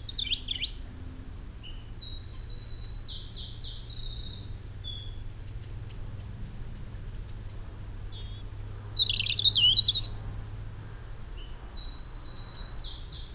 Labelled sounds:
European Robin (Erithacus rubecula)
- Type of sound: song